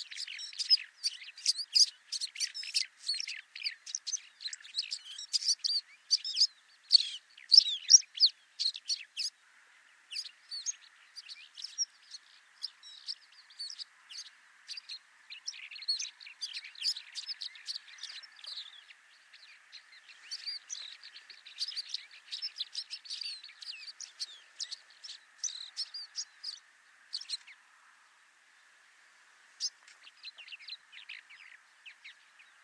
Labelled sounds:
Rufous-necked Snowfinch (Pyrgilauda ruficollis)
- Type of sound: song